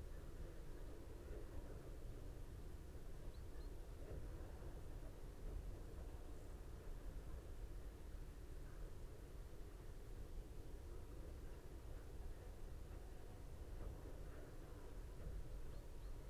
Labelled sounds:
Common Chaffinch (Fringilla coelebs)
- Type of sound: call